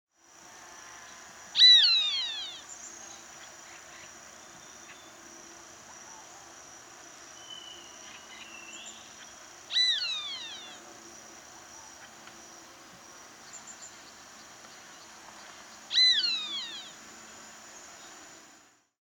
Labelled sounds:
Roadside Hawk (Rupornis magnirostris)
- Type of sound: call
- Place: Zanderij, Airport area, Suriname
- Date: 2014-03-14